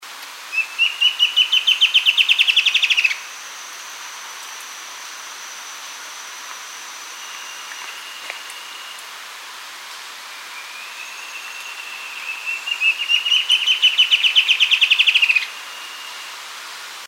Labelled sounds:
Pygmy Antwren (Myrmotherula brachyura)
- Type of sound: song
- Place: Serra dos Carajás, PA, Brazil
- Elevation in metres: 700
- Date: 2006-01-18 10:15